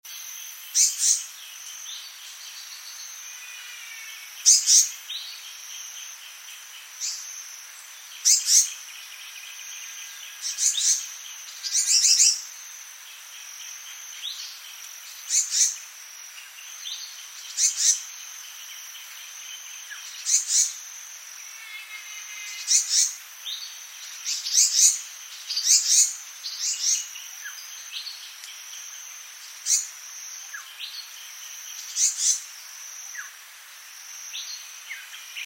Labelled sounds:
Blue-mantled Crested Flycatcher (Trochocercus cyanomelas)
- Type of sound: call
- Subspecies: segregus
- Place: Oribi Gorge Nature Reserve, South Africa
- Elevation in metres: 220
- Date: 2010-01-09 9:31